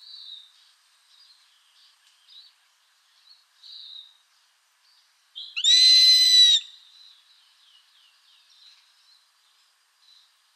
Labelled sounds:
Zone-tailed Hawk (Buteo albonotatus)
- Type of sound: call